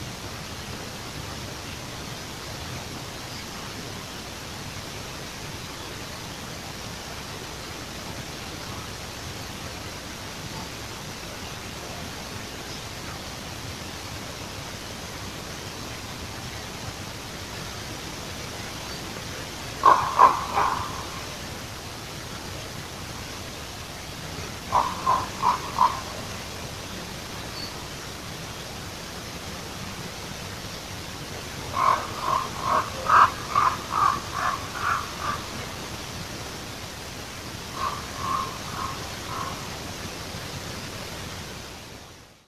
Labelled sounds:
Northern Raven (Corvus corax)
- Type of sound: call